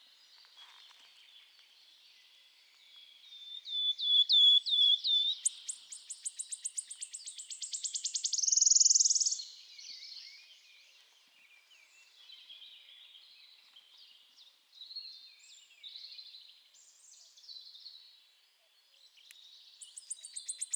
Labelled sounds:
Wood Warbler (Phylloscopus sibilatrix)
- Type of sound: song